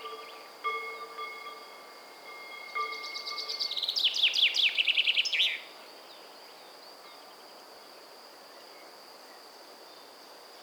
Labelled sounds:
Common Chaffinch (Fringilla coelebs)
- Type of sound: song